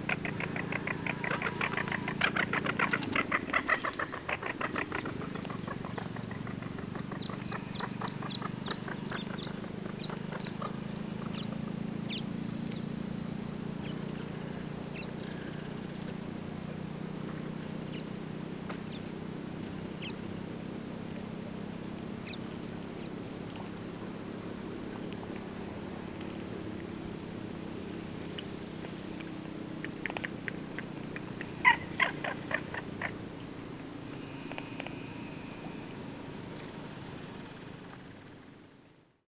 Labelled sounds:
Magnificent Frigatebird (Fregata magnificens)
- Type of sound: flight call